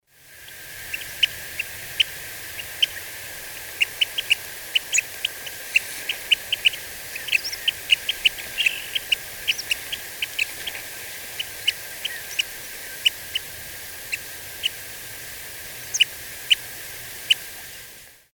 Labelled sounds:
Paramo Ground Tyrant (Muscisaxicola alpinus)
- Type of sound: call
- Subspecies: alpina
- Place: Cotopaxi: Hacienda Yanahurco, Ecuador
- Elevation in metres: 3600
- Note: Moore et al. 2013: Bird Sounds of Ecuador DVD 2 pairs on the ground, some display